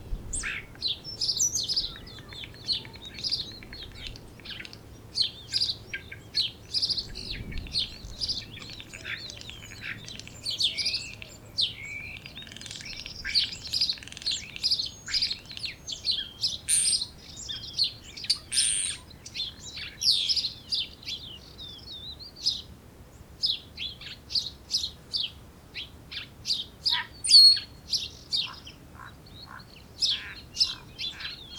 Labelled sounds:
House Sparrow (Passer domesticus)
- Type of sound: call